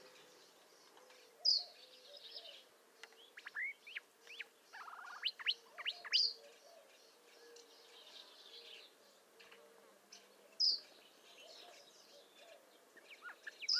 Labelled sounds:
Curve-billed Thrasher (Toxostoma curvirostre)